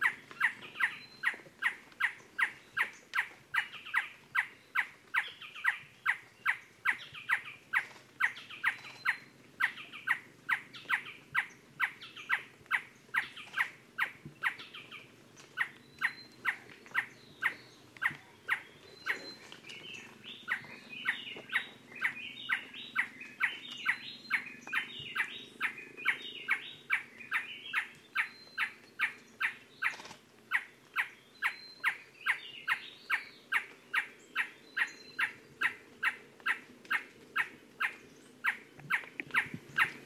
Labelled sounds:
Rufous-vented Tapaculo (Scytalopus femoralis)
- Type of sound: song